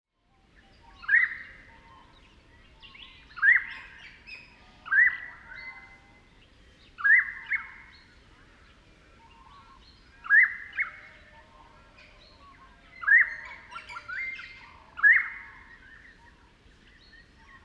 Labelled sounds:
Little Friarbird (Philemon citreogularis)
- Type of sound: call
- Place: Duck Creek, Bogan Shire Council, New South Wales, Australia
- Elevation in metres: 160
- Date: 2020-08-31 08:30